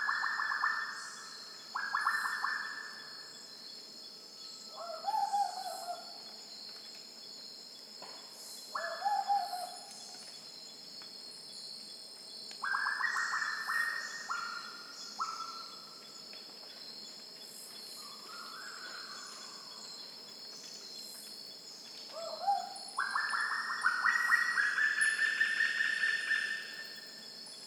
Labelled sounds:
Black-billed Koel (Eudynamys melanorhynchus)
- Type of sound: call